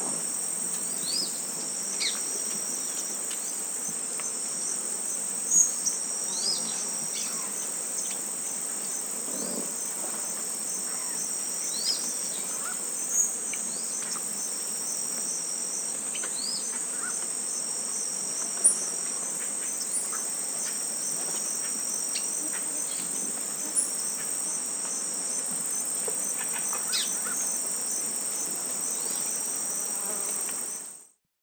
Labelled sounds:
Crimson-collared Tanager (Ramphocelus sanguinolentus)
- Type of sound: call